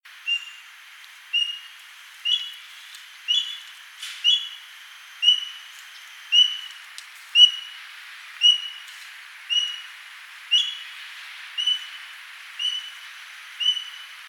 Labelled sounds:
Crested Goshawk (Accipiter trivirgatus)
- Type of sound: call
- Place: West Coast Park, Singapore
- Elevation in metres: 10
- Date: 2020-04-02 10:38
- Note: A different individual calling just 20 metres away from the recording by me on 1036. ("Second individual", Bird with no monitor lizard)